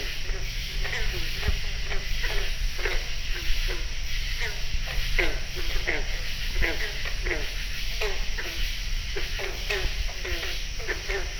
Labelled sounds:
Bronze Frog (Aquarana clamitans)
- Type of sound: advertisement call